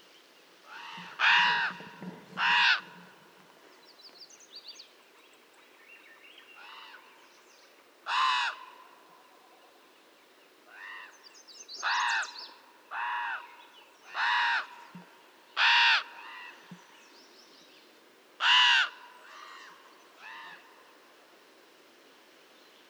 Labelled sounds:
Northern Raven (Corvus corax)
- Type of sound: call